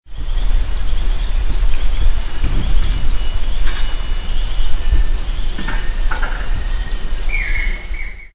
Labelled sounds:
Butterfly Coquette (Lophornis verreauxii)
- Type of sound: call
- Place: Pantiacolla Lodge, Manu, Madre de Dios, Peru
- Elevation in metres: 450
- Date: 2010-10-05 13:45
- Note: Female feeding at vervain flowers. cf. Ramphocelus chips in BG